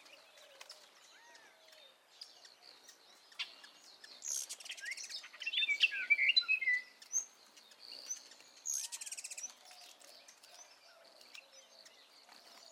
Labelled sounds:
Hooded Oriole (Icterus cucullatus)
- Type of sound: song